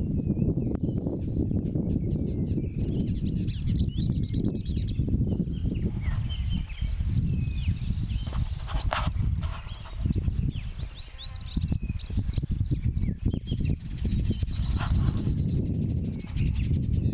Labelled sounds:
Village Indigobird (Vidua chalybeata)
- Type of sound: call